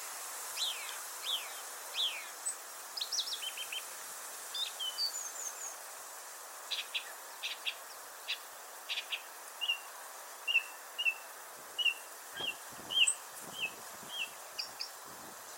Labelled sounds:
Song Thrush (Turdus philomelos)
- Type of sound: song
- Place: Pinhal da Gelfa (near Vila Praia de Âncora), Caminha, Viana do Castelo, Portugal
- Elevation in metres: 10
- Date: 2022-04-03 11:42